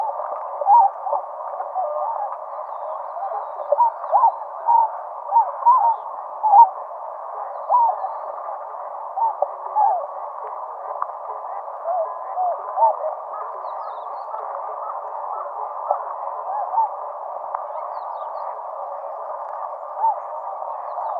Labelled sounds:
Tundra Swan (Cygnus columbianus)
- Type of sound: flight call
- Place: Marais de Remoules (Camargue), Arles, Bouches-du-Rhone, France
- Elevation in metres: 0
- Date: 2017-02-26 08:00